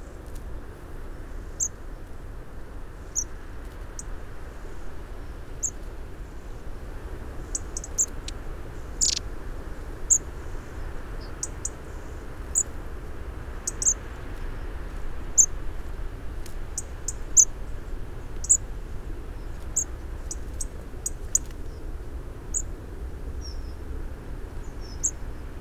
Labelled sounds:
Long-tailed Tit (Aegithalos caudatus)
- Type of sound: call